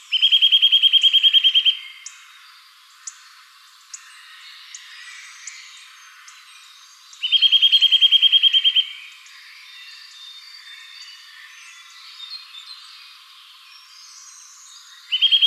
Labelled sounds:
Eurasian Nuthatch (Sitta europaea)